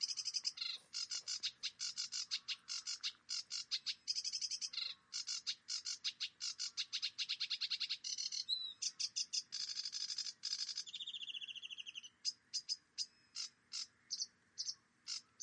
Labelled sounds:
Sedge Warbler (Acrocephalus schoenobaenus)
- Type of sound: song